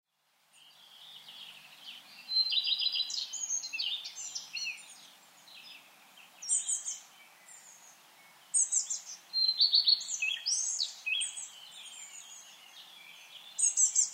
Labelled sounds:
Common Redstart (Phoenicurus phoenicurus)
- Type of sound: song
- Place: Klein Meijendel, Meijendel, Wassenaar, ZH, Netherlands
- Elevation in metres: 4
- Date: 2012-06-05 08:00
- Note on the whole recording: After two minutes he comes closer. [52.126, 4.341]